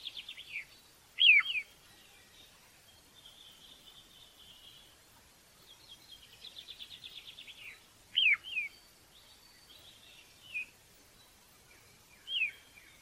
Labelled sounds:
Little Ringed Plover (Charadrius dubius)